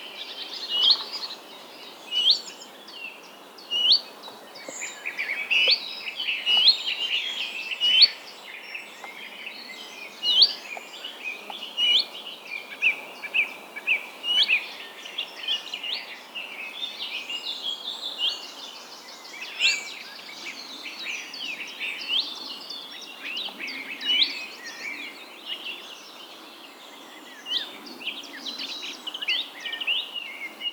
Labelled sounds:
Willow Warbler (Phylloscopus trochilus)
- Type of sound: call